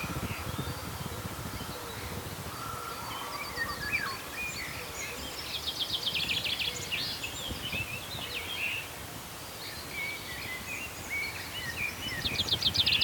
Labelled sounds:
Eurasian Golden Oriole (Oriolus oriolus)
- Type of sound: song